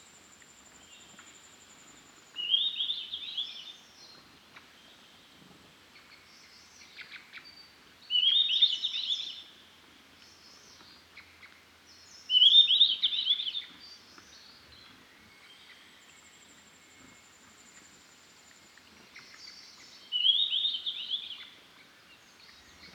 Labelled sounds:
White-browed Bush Robin (Tarsiger indicus)
- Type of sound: song